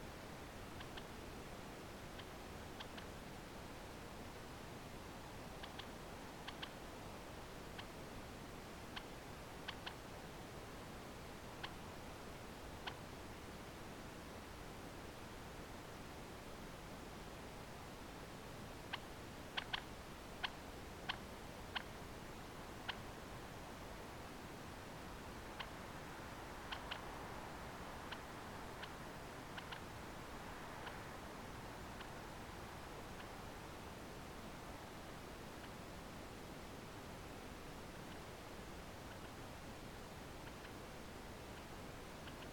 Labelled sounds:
Common Moorhen (Gallinula chloropus)
- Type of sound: nocturnal flight call